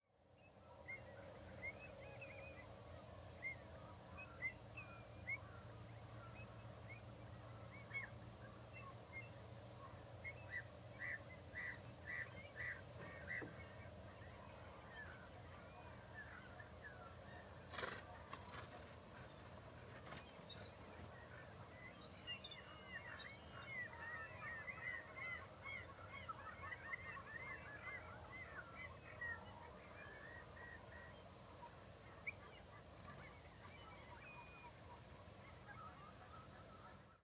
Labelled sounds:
Black Guillemot (Cepphus grylle)
- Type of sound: call
- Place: Holmsund, Västerbottens län, Sweden
- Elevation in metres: 0
- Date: 2019-05-19 04:00